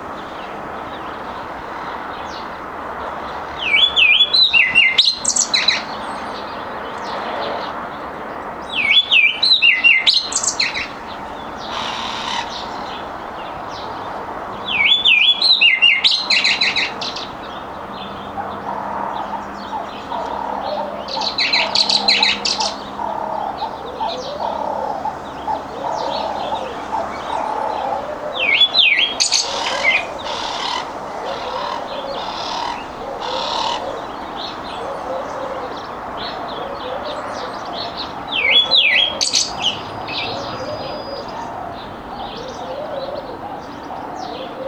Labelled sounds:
Karoo Thrush (Turdus smithi)
- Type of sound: song